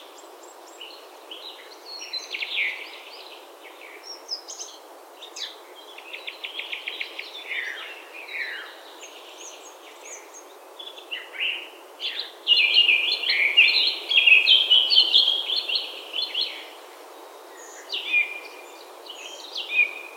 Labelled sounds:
Song Thrush (Turdus philomelos)
- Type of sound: song